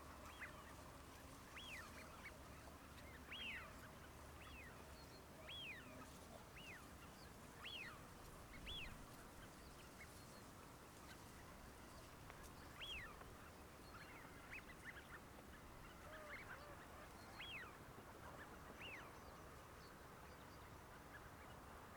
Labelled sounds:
Eurasian Wigeon (Mareca penelope)
- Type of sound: call